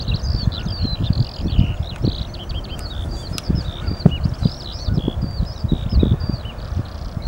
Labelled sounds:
Eurasian Skylark (Alauda arvensis)
- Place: Osterholz (near Ritterhude), Niedersachsen, Germany
- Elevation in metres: 0
- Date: 2020-03-17 08:00